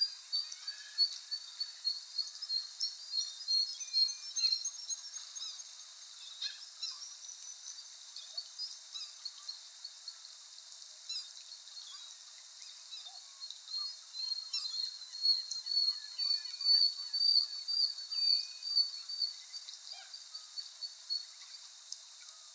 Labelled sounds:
Black Guillemot (Cepphus grylle)